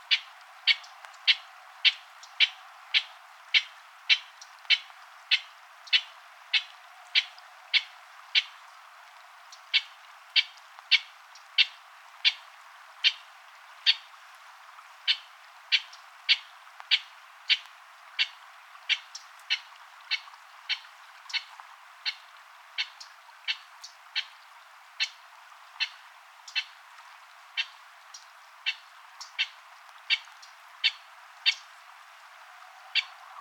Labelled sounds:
Ridgway's Rail (Rallus obsoletus)
- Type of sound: call